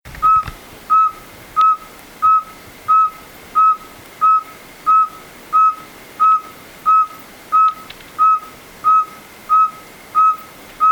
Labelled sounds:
Yungas Pygmy Owl (Glaucidium bolivianum)
- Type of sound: song
- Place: San Lorenzo; on road Vallegrande - Masicurí, Santa Cruz, Bolivia
- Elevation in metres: 2300
- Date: 2018-02-24 20:00